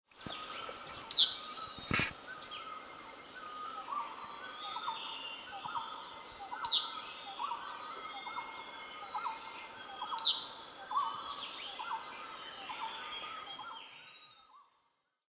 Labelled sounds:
Whiskered Yuhina (Yuhina flavicollis)
- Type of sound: call
- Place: Baihualing, Gaoligong Shan, Yunnan, China
- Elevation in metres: 1700
- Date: 2008-05-23 08:30